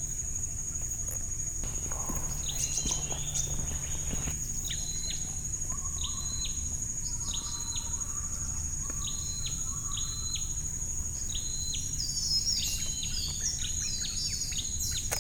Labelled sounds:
Dark-necked Tailorbird (Orthotomus atrogularis)
- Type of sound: song